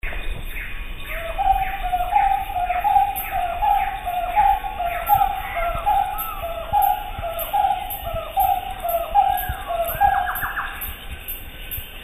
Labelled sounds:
Marbled Wood Quail (Odontophorus gujanensis)
- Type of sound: song
- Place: Itaituba, Para, Brazil
- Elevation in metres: 110
- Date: 2013-02-01 09:00